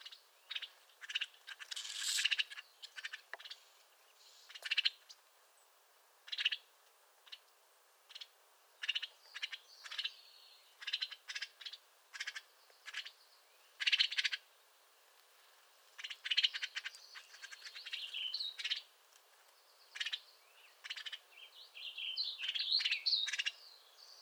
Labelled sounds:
Western Tanager (Piranga ludoviciana)
- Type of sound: alarm call